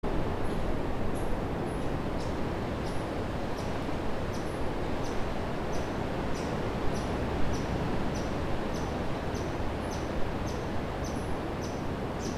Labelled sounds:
Green-crowned Brilliant (Heliodoxa jacula)
- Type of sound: song
- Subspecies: henryi
- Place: Monteverde, Provincia de Guanacaste, Costa Rica
- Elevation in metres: 1600
- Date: 2017-01-15 08:30